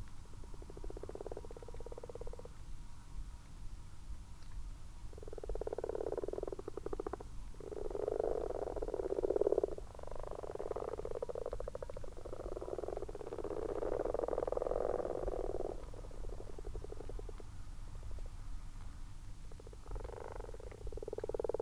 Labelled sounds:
Common Frog (Rana temporaria)
- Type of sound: advertisement call